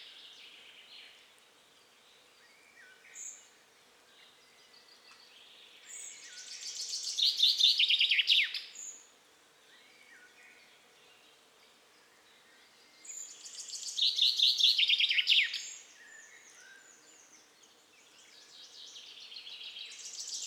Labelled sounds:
Common Chaffinch (Fringilla coelebs)
- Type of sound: song